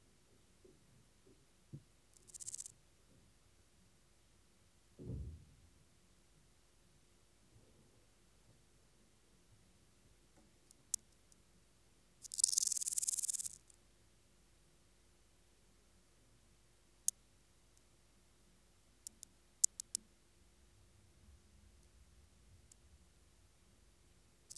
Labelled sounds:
Common Green Grasshopper (Omocestus viridulus)
- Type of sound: calling song, rivalry song
- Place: Scheleberg near Wekeromse zand, Netherlands
- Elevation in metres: 25
- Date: 1993-06-12